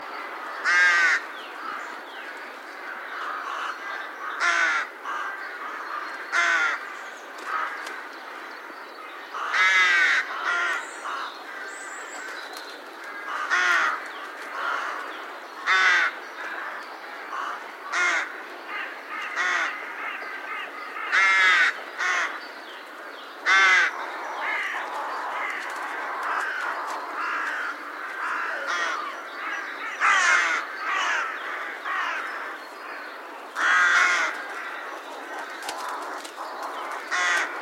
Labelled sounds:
Rook (Corvus frugilegus)
- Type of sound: call
- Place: Bern, Bern, Bern, Switzerland
- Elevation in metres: 500
- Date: 2016-03-29 10:30